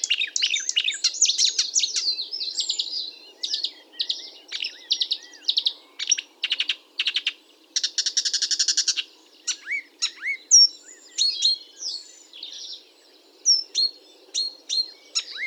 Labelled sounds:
Marsh Warbler (Acrocephalus palustris)
- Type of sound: song